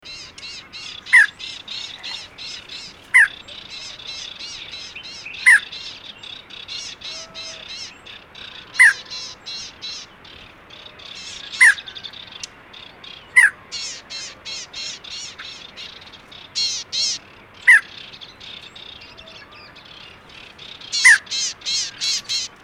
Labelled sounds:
Black-throated Barbet (Tricholaema melanocephala)
- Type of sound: call
- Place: Dawa River, Ethiopia
- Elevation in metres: 750
- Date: 2015-01-05 07:00
- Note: calls from a male bird that was part of a flock mobbing a Pearl-spotted Owlet. The flock (and the owlet) were perched high in medium-height, dense thorn forest not far from a small river